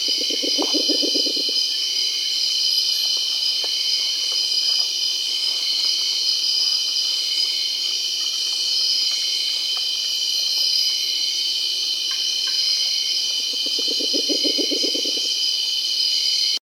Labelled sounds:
Band-bellied Owl (Pulsatrix melanota)